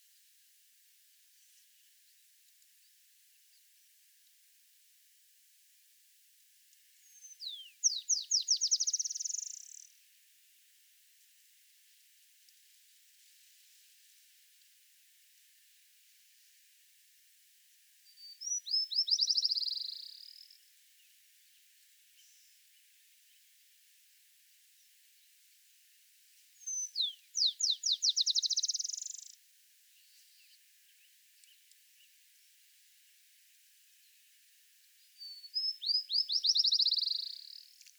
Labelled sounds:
Black-chinned Sparrow (Spizella atrogularis)
- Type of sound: song